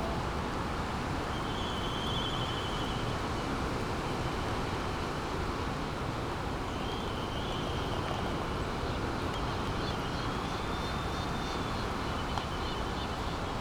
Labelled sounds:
Laysan Albatross (Phoebastria immutabilis)
- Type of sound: display